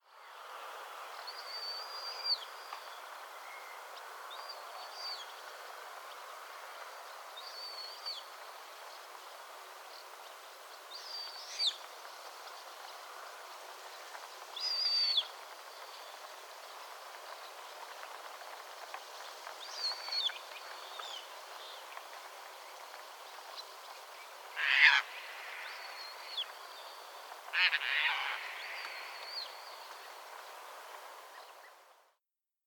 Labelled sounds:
Caspian Tern (Hydroprogne caspia)
- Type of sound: begging call, flight call
- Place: Hällögern; Västerbotten, Sweden
- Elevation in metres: 0
- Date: 2020-07-23 18:30
- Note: Adult calls towards end of recording, preceded by juvenile begging calls given in flight